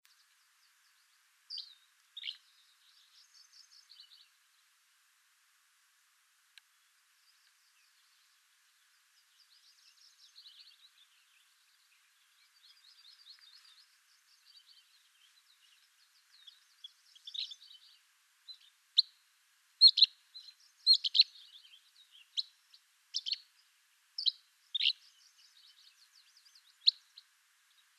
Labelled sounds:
American Dusky Flycatcher (Empidonax oberholseri)
- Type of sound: call, song
- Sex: male
- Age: adult
- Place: Kingston Canyon, Toiyabe Range, Nevada, United States
- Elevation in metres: 2500
- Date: 2018-06-06 11:17
- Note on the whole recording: a few song phrases, a variety of call types, some complex interaction occurring; interval shortened at 4:36; on Cercocarpus slope; some long quiet periods; interesting interaction calls at 1:02 and 1:33; 2:14 to 2:52; includes a high peep call regularly, e.g. 3:31 plus